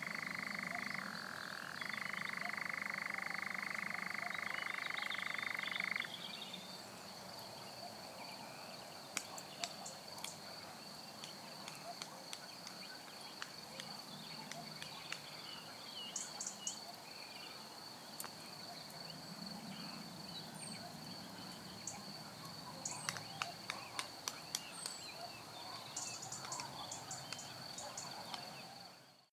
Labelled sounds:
European Nightjar (Caprimulgus europaeus)